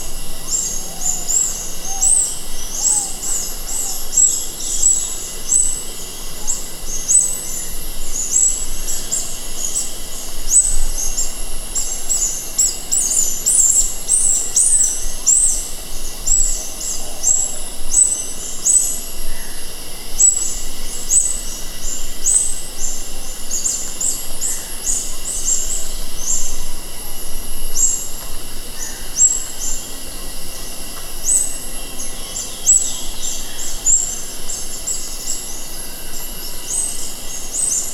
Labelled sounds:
Sooty Barbet (Caloramphus hayii)
- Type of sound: song